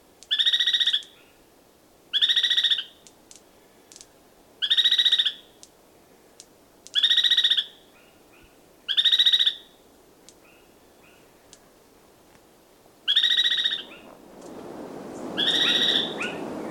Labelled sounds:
Rufous-headed Pygmy Tyrant (Pseudotriccus ruficeps)
- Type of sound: call